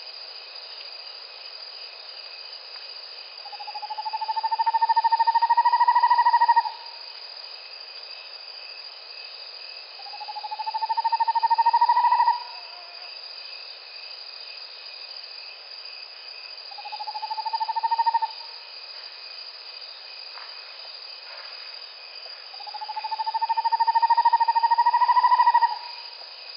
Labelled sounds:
Buff-fronted Owl (Aegolius harrisii)
- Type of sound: song